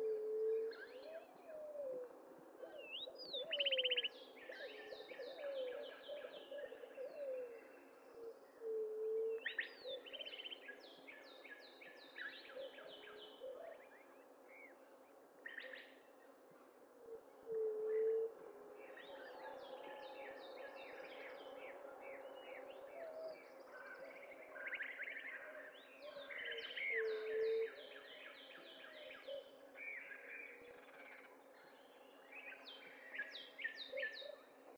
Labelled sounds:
Russet-crowned Motmot (Momotus mexicanus)
- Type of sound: call